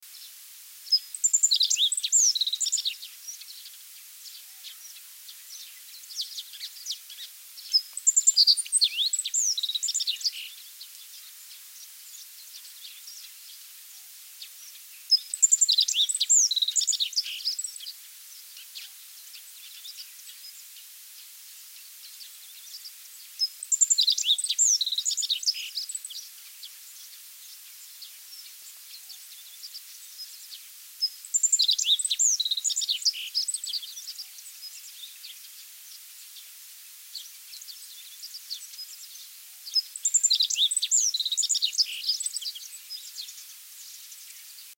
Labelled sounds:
Meadow Bunting (Emberiza cioides)
- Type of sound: song
- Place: Liuyu, near Houma, Shanxi Province, China
- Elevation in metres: 400
- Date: 2006-05-29 10:00